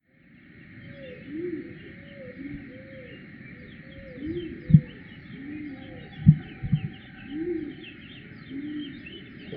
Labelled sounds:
Metallic Pigeon (Columba vitiensis)
- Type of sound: call
- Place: Nusemetu conservation area, Vanuatu
- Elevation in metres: 240
- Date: 2020-11-07 4:40